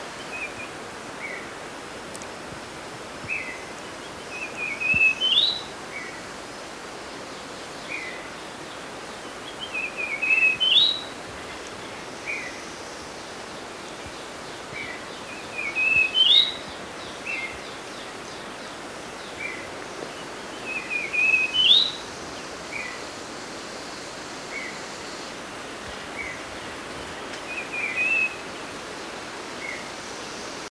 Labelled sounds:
Russet-crowned Warbler (Myiothlypis coronata)
- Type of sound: song